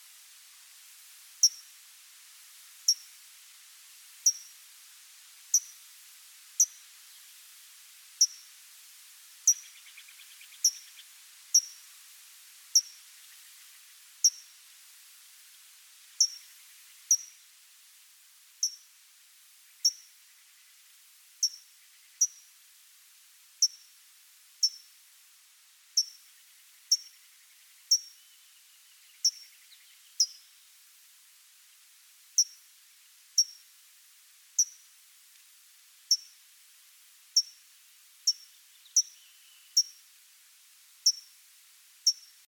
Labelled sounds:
Thick-billed Fox Sparrow (Passerella megarhyncha)
- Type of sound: call